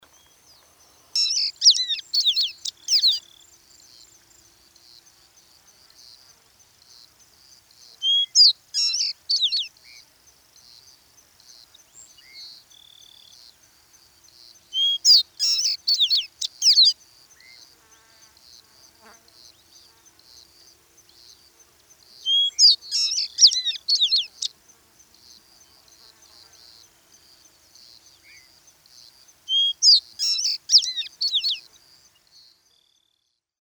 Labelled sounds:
Pearly-bellied Seedeater (Sporophila pileata)
- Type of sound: song
- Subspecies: pileata
- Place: Itirapina, SP, Brazil
- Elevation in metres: 750
- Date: 2002-12-20 07:13
- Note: Cerrado with small bushes. Adult male. It would sing from a high stem of grass or a bush and then move to another, sometimes feeding between songs